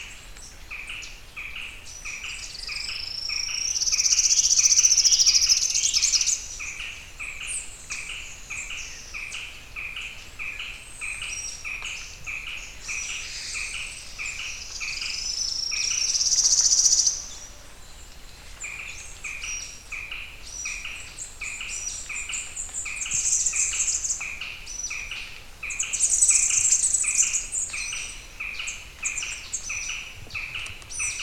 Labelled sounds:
Three-striped Warbler (Basileuterus tristriatus)
- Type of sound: song
- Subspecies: baezae
- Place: San Isidro lodge, Napo, Ecuador
- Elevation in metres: 1800
- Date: 2006-02-21 09:00
- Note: ID certainty 100%. (Archiv. tape 194 side A track 27 seq. A)